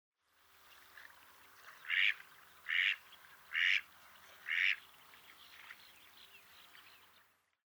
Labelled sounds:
Mottled Duck (Anas fulvigula)
- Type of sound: call
- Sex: male
- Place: Peacocks Pocket Road, Merritt Island National Wildlife Refuge, Florida, United States
- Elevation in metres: 0
- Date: 2014-04-10 11:27
- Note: it looked pure to me: yellow bill, straight tail with no white